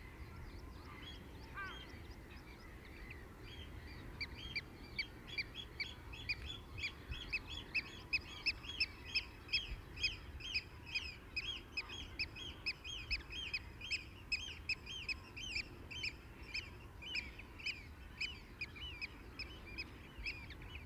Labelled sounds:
Eurasian Oystercatcher (Haematopus ostralegus)
- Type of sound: call